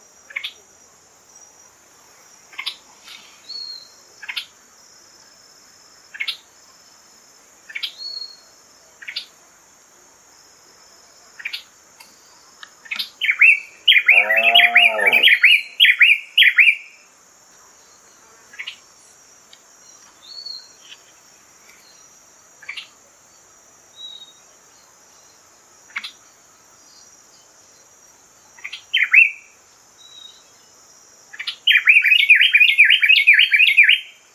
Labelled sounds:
Buff-breasted Wren (Cantorchilus leucotis)
- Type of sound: song
- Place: Reserva do Setor Sítio de Recreio Caraíbas-Goiânia, Goiás, Brazil
- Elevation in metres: 750
- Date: 2018-12-31 6:50